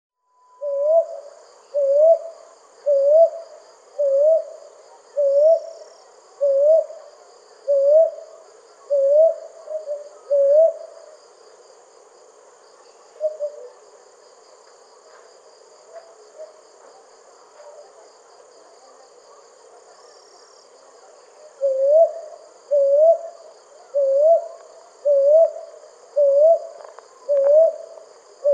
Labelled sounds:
Brown Hawk-Owl (Ninox scutulata)
- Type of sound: song
- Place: Canal Bund Road, Near Chelad, Ernakulam County, Kerala, India
- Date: 2017-04-10 19:30